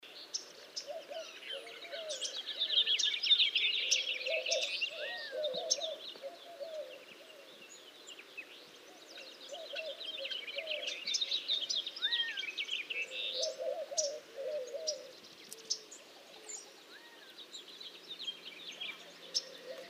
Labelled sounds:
Myrtle Warbler (Setophaga coronata)
- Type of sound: call
- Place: San Simon Cienega, Cochise County, Arizona, United States
- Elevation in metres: 1100
- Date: 2015-04-24 07:38